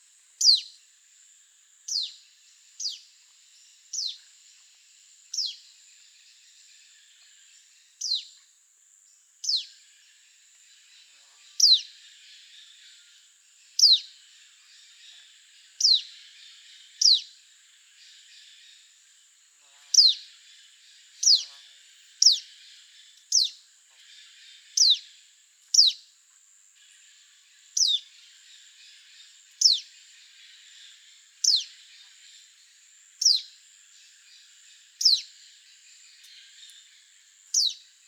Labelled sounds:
Black-throated Antbird (Myrmophylax atrothorax)
- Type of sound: call, song
- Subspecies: melanura
- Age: adult
- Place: Área Protegida y Reserva Natural Aquicuana, near Riberalta, Bolivia
- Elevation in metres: 140
- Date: 2023-10-19 17:31
- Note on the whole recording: calls and one song; not seen